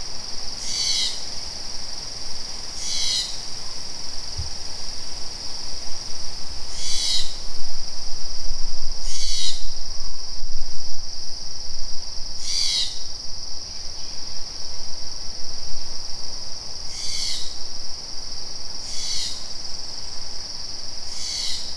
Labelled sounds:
Tablas Drongo (Dicrurus menagei)
- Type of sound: call